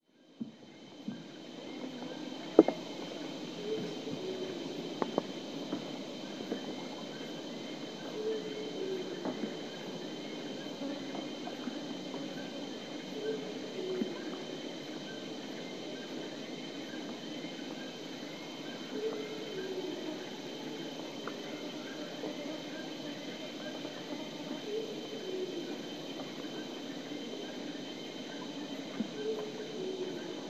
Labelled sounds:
Bornean Ground Cuckoo (Carpococcyx radiceus)
- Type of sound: call, song
- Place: Seribu Riam, Murung Raya, Central Kalimantan, Indonesia
- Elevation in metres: 850
- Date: 2014-03-24 10:00